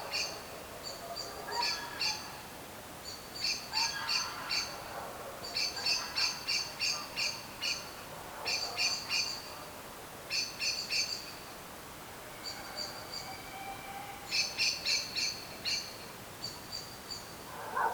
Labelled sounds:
Common Blackbird (Turdus merula)
- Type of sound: alarm call